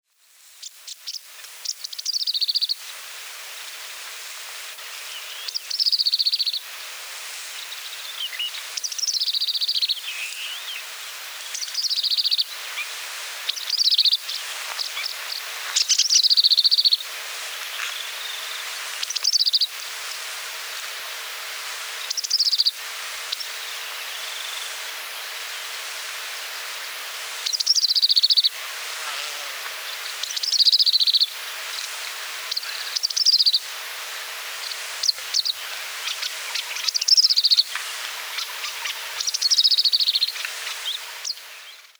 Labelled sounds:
Streaked Scrub Warbler (Scotocerca inquieta)
- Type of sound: song
- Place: Repetek, Turkmenistan
- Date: 2005-05-20